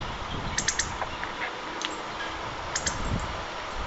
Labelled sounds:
Hawfinch (Coccothraustes coccothraustes)
- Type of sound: alarm call
- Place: Stemasy, Russian Federation
- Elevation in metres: 110
- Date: 2012-07-25